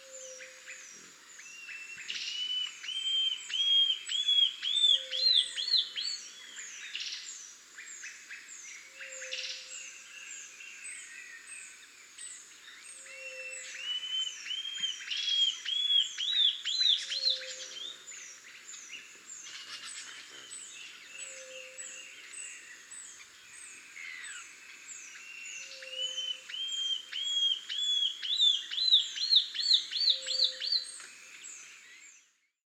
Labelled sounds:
Grey Antwren (Myrmotherula menetriesii)
- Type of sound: song